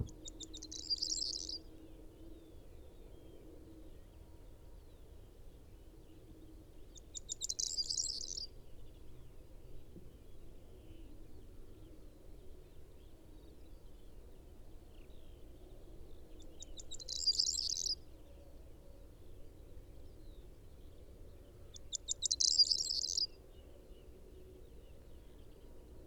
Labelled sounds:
Corn Bunting (Emberiza calandra)
- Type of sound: song